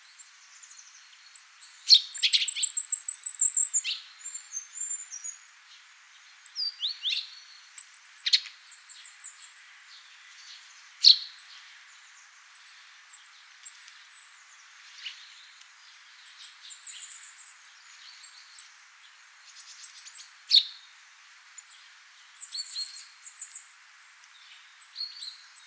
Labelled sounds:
Goldcrest (Regulus regulus)
- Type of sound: call
- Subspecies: regulus
- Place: Frohnau, Berlin, north-eastern part, Germany
- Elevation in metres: 50
- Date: 2016-10-16 11:00